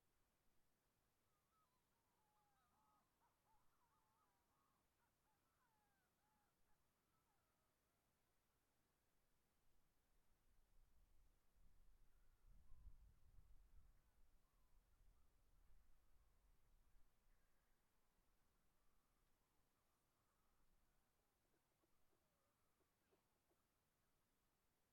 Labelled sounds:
Manx Shearwater (Puffinus puffinus)